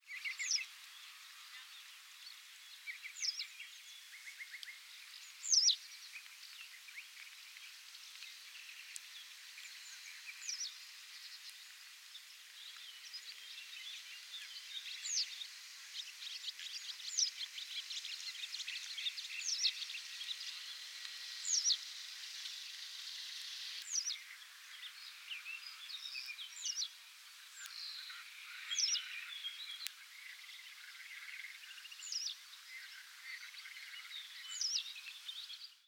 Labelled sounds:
Citrine Wagtail (Motacilla citreola)
- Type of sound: call
- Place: Gießen (near Hungen), Gießen, Hessen, Germany
- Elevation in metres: 130
- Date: 2020-04-27 16:00
- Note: high pass filter, Sections removed